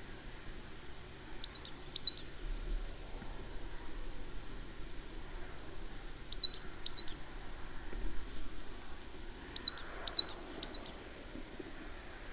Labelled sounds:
Coal Tit (Periparus ater)
- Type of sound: song